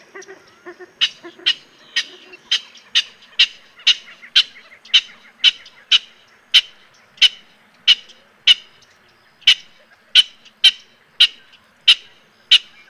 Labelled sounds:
King Rail (Rallus elegans)
- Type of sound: call